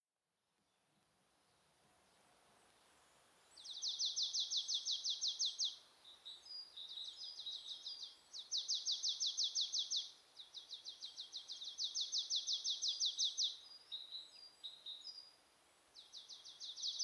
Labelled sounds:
Marsh Tit (Poecile palustris)
- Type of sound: song
- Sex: male
- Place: Emst, Epe, Gelderland, Netherlands
- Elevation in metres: 40
- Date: 2017-03-23 10:03